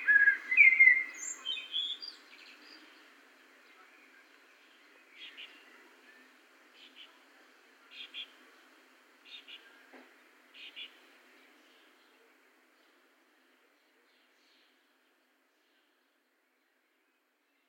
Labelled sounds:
Common Blackbird (Turdus merula)